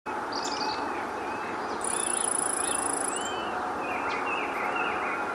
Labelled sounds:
Ochre-collared Piculet (Picumnus temminckii)
- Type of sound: song
- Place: Içara, Içara, Santa Catarina, Brazil
- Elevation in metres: 50
- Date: 2011-09-02 09:00